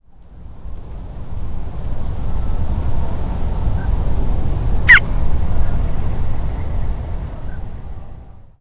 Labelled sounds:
Dot-winged Crake (Laterallus spiloptera)
- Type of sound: call
- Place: Humedal de Lenga - Hualpen, Chile
- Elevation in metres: 0
- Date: 2019-07-14 17:00
- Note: ZOOM0011_Tr1- Call Porzana.wav